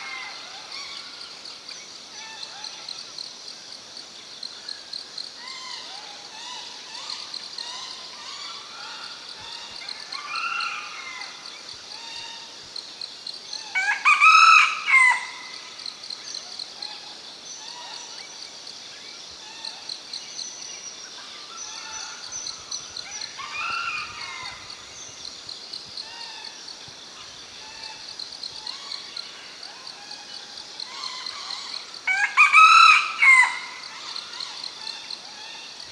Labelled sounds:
Red Junglefowl (Gallus gallus)
- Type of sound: call